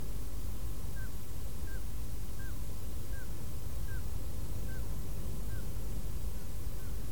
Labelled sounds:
Common Scoter (Melanitta nigra)
- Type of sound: flight call, nocturnal flight call
- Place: Great Britain (near Hunmanby), North Yorkshire, England, United Kingdom
- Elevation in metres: 60
- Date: 2021-04-17 00:10